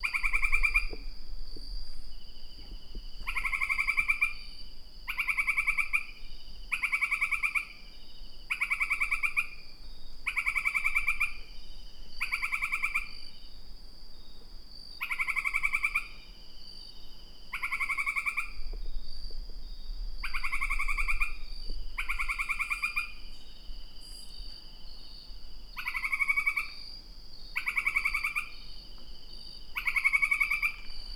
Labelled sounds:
White-crowned Tapaculo (Scytalopus atratus)
- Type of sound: song
- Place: RNA Arrierito Antioqueño, Anorí, Antioquia, Colombia
- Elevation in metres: 1650
- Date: 2011-01-28 14:59